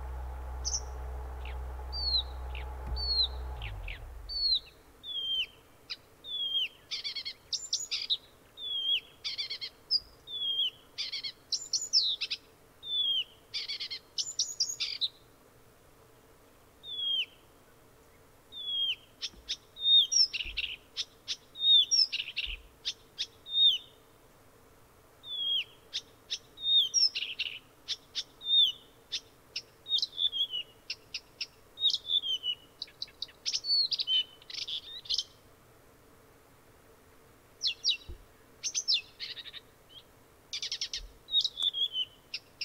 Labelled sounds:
Blyth's Reed Warbler (Acrocephalus dumetorum)